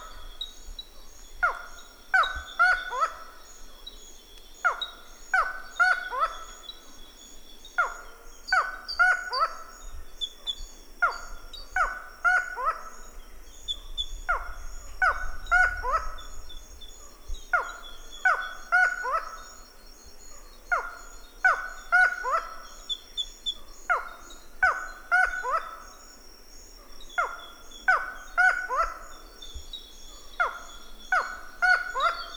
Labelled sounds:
Cryptic Forest Falcon (Micrastur mintoni)
- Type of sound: song